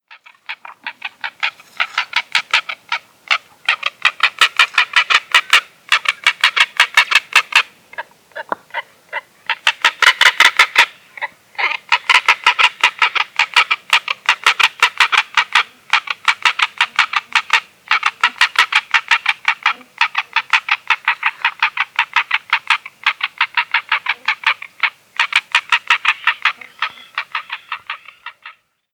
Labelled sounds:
Northern Black Korhaan (Afrotis afraoides)
- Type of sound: flight call
- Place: Kroonstad, Northern Free State, Free State, South Africa
- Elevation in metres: 1300
- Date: 2019-04-10 10:00
- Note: Bird on long display flight